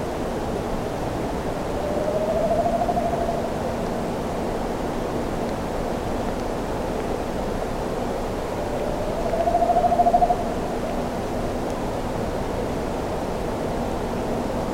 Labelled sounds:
Tawny Owl (Strix aluco)
- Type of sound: song